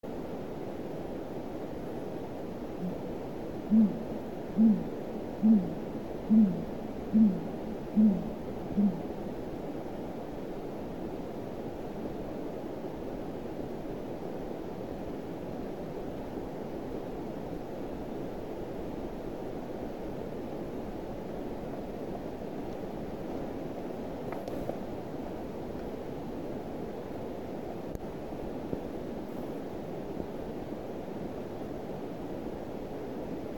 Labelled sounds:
Great Grey Owl (Strix nebulosa)
- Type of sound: song
- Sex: male
- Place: Sobibór, włodawski, lubelskie, Poland
- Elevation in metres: 170
- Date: 2016-03-28 23:00